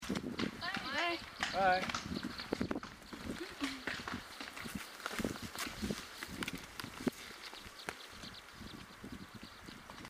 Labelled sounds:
Red Crossbill (Loxia curvirostra)
- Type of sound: flight call
- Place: Bauerman divide, Waterton Lakes National Park, Alberta, Canada
- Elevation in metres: 2100
- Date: 2015-07-23 15:00
- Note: poor recording just to document the presence of type 3's